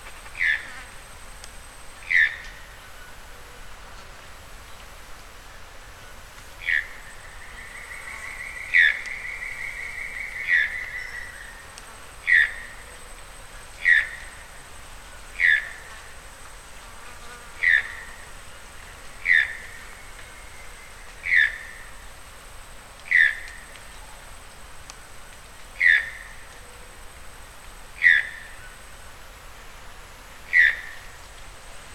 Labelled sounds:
Channel-billed Toucan (Ramphastos vitellinus)
- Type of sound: song